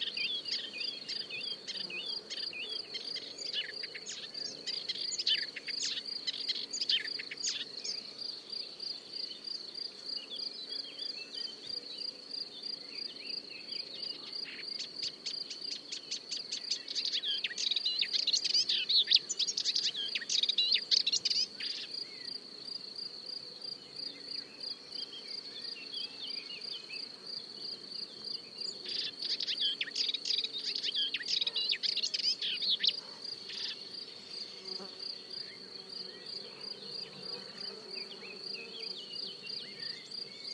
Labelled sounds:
Melodious Warbler (Hippolais polyglotta)
- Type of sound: song